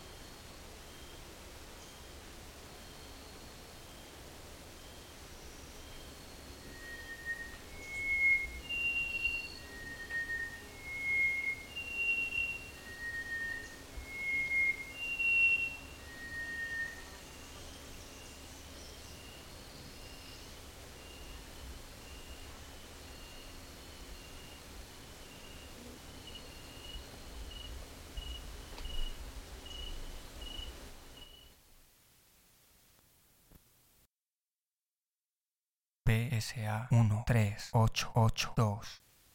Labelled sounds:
Chestnut-breasted Wren (Cyphorhinus thoracicus)
- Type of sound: song